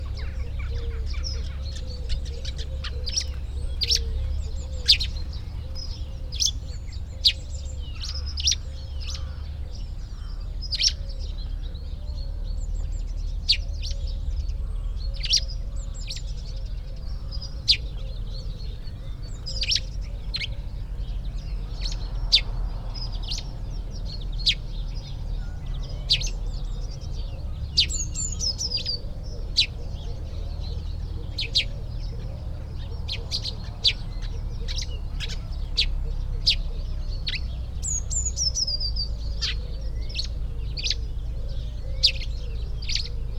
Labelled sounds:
Eurasian Tree Sparrow (Passer montanus)
- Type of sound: call, flight call
- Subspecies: montanus
- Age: adult
- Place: Ryedale District, (nearHelperthorpe) North Yorkshire, England, United Kingdom
- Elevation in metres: 80
- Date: 2022-01-22 08:00
- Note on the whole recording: Tree sparrow call ... xlr sass to Zoom H5 ... unattended time edited extended recording ... background noise